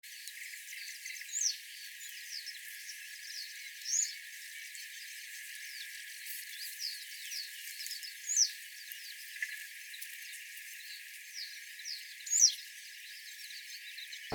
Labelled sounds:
Citrine Wagtail (Motacilla citreola)
- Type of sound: call
- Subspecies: werae
- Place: Novocheboksarsk, gorod Novocheboksarsk, Chuvash Republic, Russian Federation
- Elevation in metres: 60
- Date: 2014-05-27 09:30